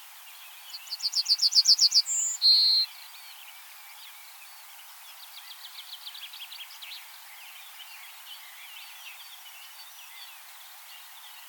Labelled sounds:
Yellowhammer (Emberiza citrinella)